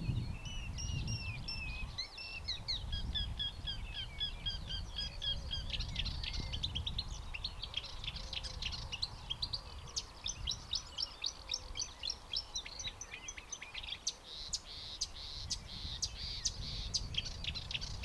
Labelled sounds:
Marsh Warbler (Acrocephalus palustris)
- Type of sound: song